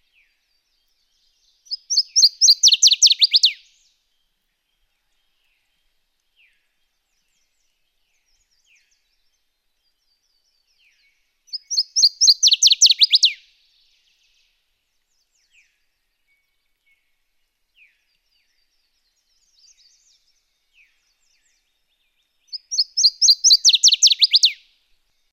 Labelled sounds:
Northern Waterthrush (Parkesia noveboracensis)
- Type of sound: song